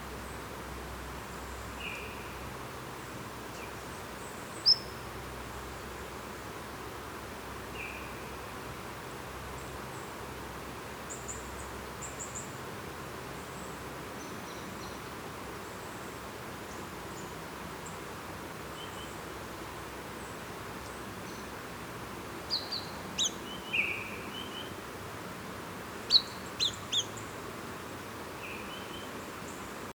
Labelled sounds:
Black-headed Honeyeater (Melithreptus affinis)
- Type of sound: call